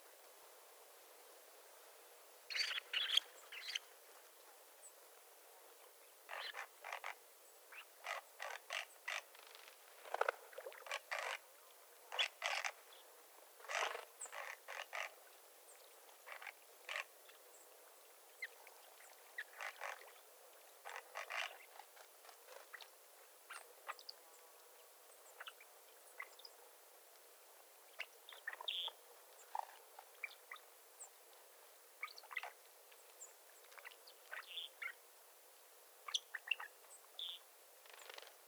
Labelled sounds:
Loggerhead Shrike (Lanius ludovicianus)
- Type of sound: song